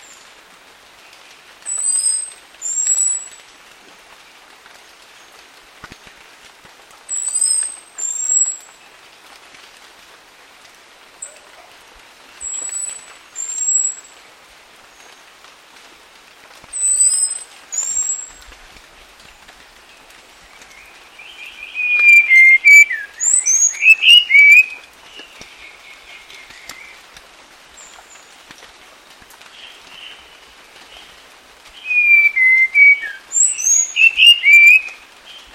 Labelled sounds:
Spot-winged Thrush (Geokichla spiloptera)
- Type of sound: song
- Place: Kitulgala, Sri Lanka
- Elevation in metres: 80
- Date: 2014-12-18 06:30